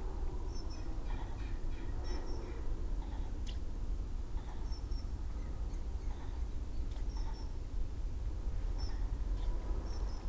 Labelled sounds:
Common Pheasant (Phasianus colchicus)
- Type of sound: call